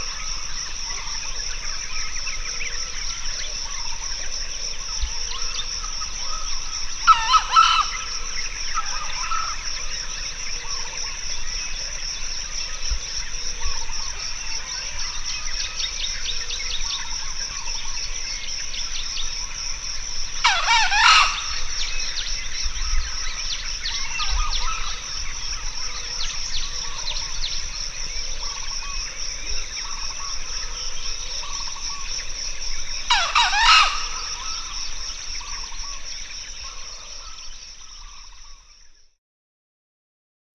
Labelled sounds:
Green Junglefowl (Gallus varius)
- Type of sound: song